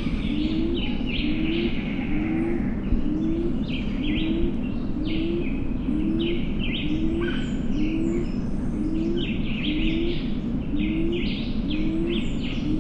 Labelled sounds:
White-fronted Quail-Dove (Geotrygon leucometopia)
- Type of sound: call